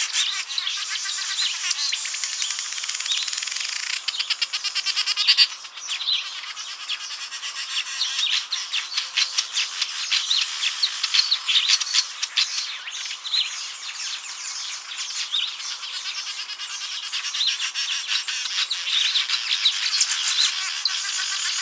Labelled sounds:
Cape Weaver (Ploceus capensis)